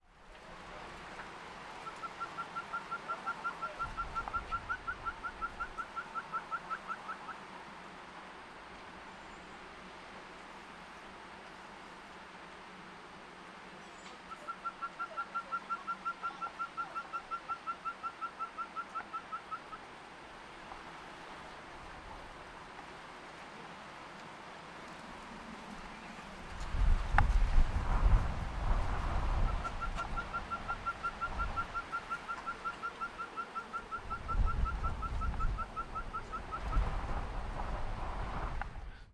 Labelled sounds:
Pacific Pygmy Owl (Glaucidium peruanum)
- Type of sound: call
- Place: Puente Colonial Pachachaca, Abancay, Apurímac, Peru
- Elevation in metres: 1700
- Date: 2016-11-24 18:00